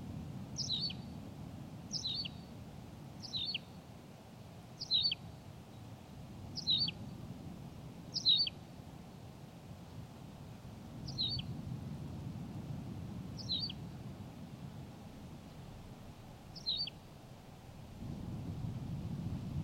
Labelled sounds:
Tawny Pipit (Anthus campestris)
- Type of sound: song